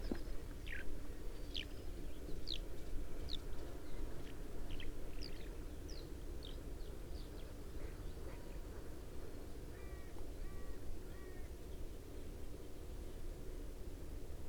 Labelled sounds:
Eurasian Skylark (Alauda arvensis)
- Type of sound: flight call
- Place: Ryedale District (near Helperthorpe), North Yorkshire, England, United Kingdom
- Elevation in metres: 110
- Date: 2014-07-18 06:20
- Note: Skylark calls ... not filtered ... parabolic ... background noise